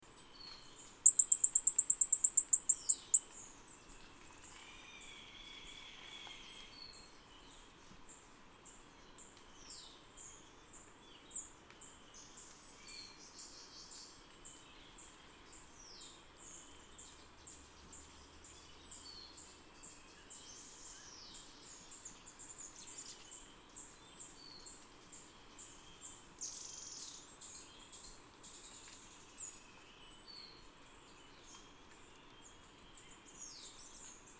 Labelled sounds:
Green-and-black Fruiteater (Pipreola riefferii)
- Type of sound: song
- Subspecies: confusa
- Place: Guacamayos Ridge, Napo, Ecuador
- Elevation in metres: 2000
- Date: 2011-01-15 07:00
- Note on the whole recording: two song types from a male bird in this cut